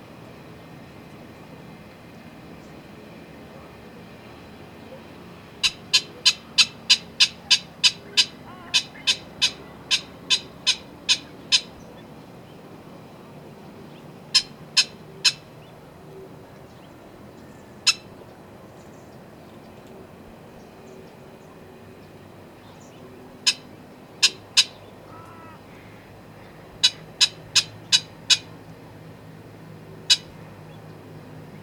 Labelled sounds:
Ridgway's Rail (Rallus obsoletus)
- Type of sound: call